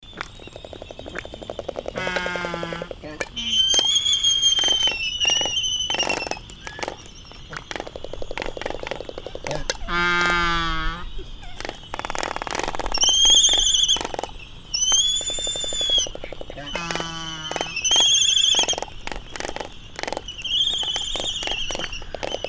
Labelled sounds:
Laysan Albatross (Phoebastria immutabilis)
- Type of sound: call, song
- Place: United States Sand Island Midway Atoll, United States
- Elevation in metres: 10
- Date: 2012-03-16 18:17